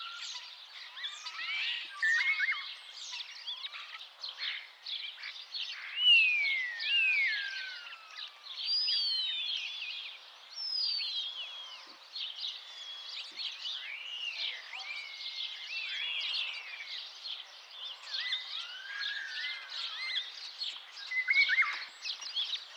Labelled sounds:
Common Starling (Sturnus vulgaris)